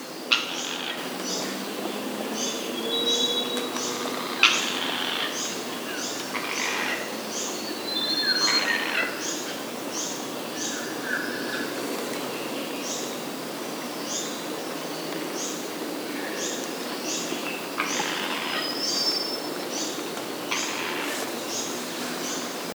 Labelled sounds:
Whitehead's Broadbill (Calyptomena whiteheadi)
- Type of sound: call